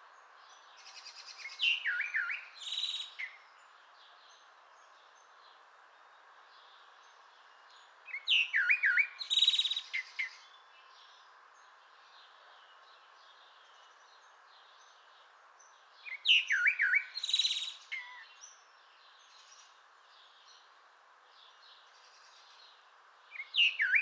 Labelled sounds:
Blue Mockingbird (Melanotis caerulescens)
- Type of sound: song